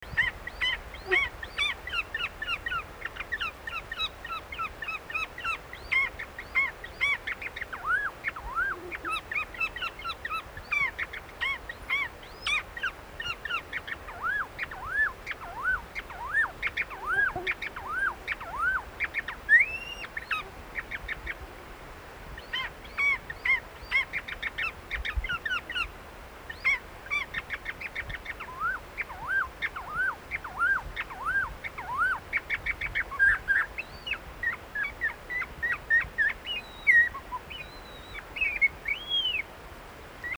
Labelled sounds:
Tibetan Babax (Pterorhinus koslowi)
- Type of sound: song
- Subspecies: koslowi
- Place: Kanda, Yushu, Qinghai, China
- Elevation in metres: 3700
- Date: 2014-08-06 17:30
- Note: One bird from a small group singing softly from a thick bush, a while after ineffective playback. Some mosquitoes buzzing around the microphone, but my hands were more attractive